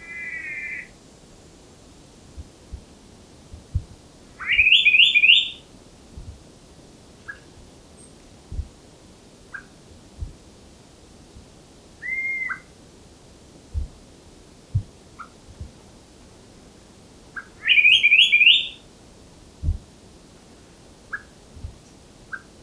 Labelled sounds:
Helmeted Manakin (Antilophia galeata)